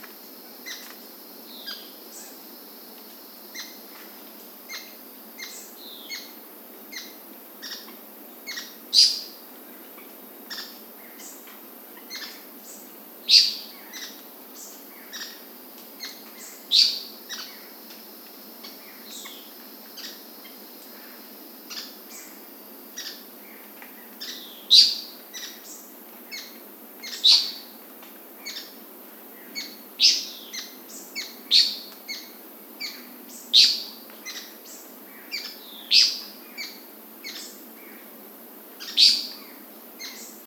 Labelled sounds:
Pale-browed Treehunter (Cichlocolaptes leucophrus)
- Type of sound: call